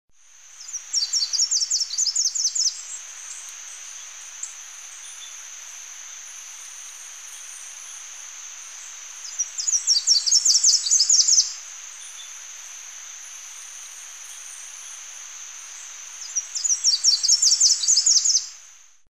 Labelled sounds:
Slate-throated Whitestart (Myioborus miniatus)
- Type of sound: song
- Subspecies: ballux
- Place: Pichincha: Mindo area, Ecuador
- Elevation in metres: 1600